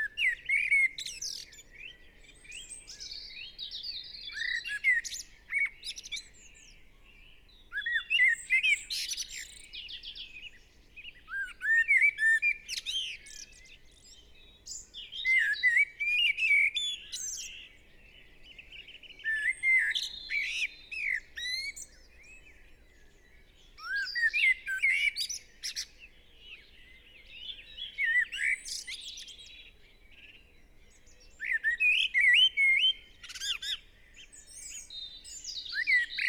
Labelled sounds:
Common Blackbird (Turdus merula)
- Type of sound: song